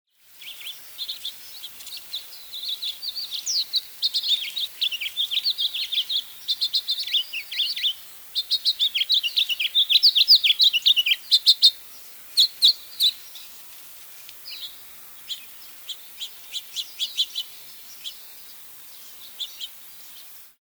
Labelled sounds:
House Finch (Haemorhous mexicanus)
- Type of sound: flight call, flight song
- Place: Bird and Butterfly Garden, Tijuana River Valley Regional Park, San Diego Co, California, United States
- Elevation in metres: 10
- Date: 2021-10-07 08:01